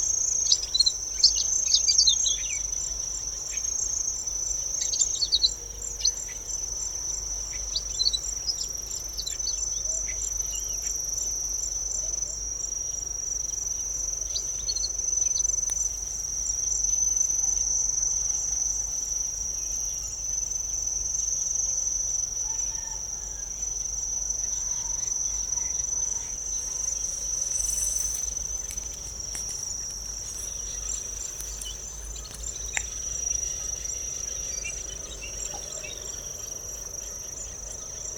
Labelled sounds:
Northern Crombec (Sylvietta brachyura)